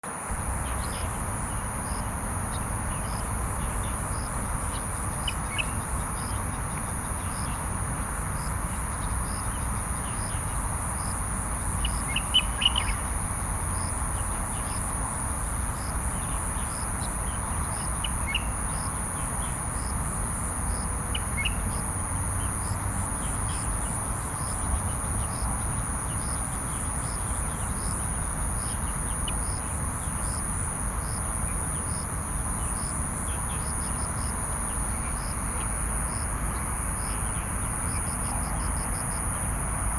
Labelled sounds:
Light-vented Bulbul (Pycnonotus sinensis)
- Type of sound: song
- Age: adult
- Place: Taiwan (near Taipei), Taipei City, Taiwan
- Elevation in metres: 0
- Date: 2020-09-26 11:50